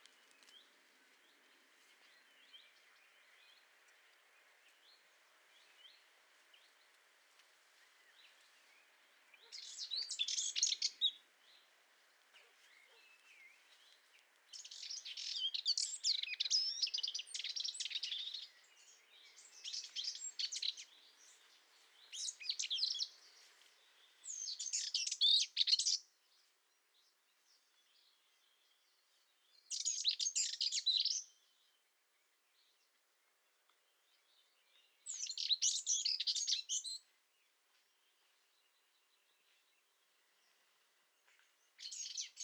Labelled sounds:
Moltoni's Warbler (Curruca subalpina)